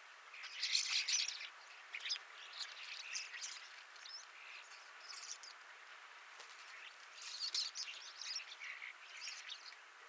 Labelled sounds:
Common Starling (Sturnus vulgaris)